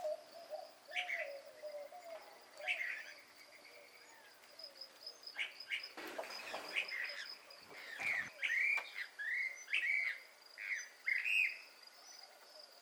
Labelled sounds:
Brown-crested Flycatcher (Myiarchus tyrannulus)
- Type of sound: call